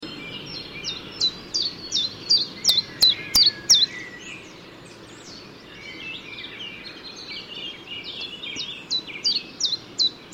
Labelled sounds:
Common Chiffchaff (Phylloscopus collybita)
- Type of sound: song
- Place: Chamrousse, Isère, Auvergne-Rhône-Alpes, France
- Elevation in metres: 1600
- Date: 2019-06-10 06:00